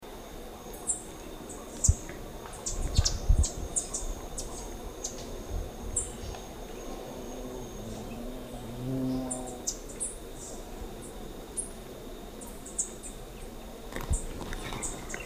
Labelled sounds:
Masked Tanager (Stilpnia nigrocincta)
- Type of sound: call, flight call
- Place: Fazenda Fartura, Municipio de Santana do Araguaia, Pará, Brazil
- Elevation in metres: 200
- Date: 2008-05-08 11:22
- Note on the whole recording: a flock on the cannopy, Terra firme forest